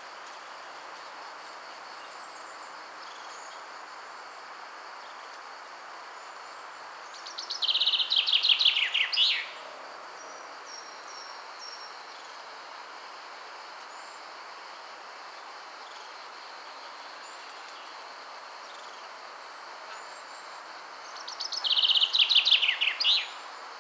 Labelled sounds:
Common Chaffinch (Fringilla coelebs)
- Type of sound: song